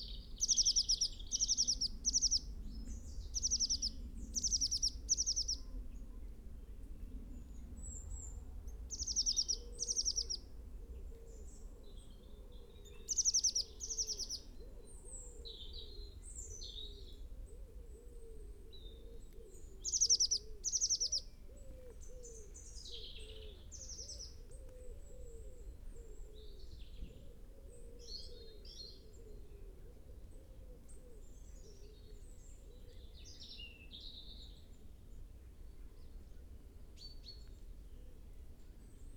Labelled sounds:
Eurasian Blue Tit (Cyanistes caeruleus)
- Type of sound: call